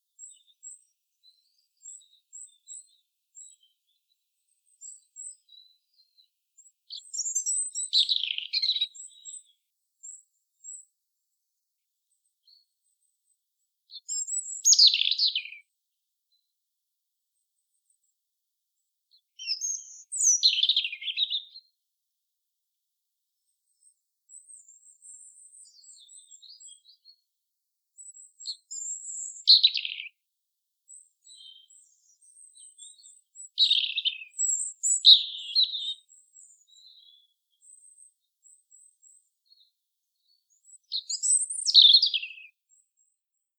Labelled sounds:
European Robin (Erithacus rubecula)
- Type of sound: song